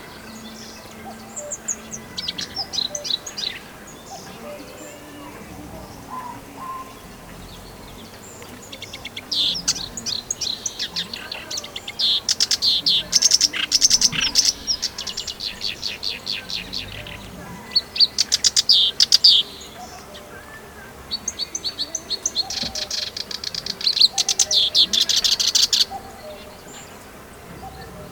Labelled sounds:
Black-browed Reed Warbler (Acrocephalus bistrigiceps)
- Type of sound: song